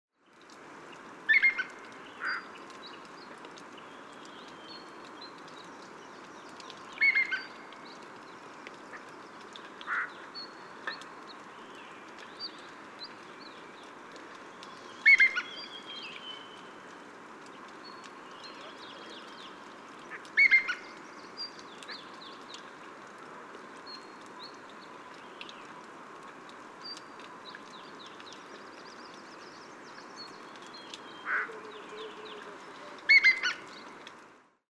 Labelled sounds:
Scaly-bellied Woodpecker (Picus squamatus)
- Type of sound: call
- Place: Chopta, Kedarnath NP, Uttarakhand, India
- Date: 2019-04-18 07:30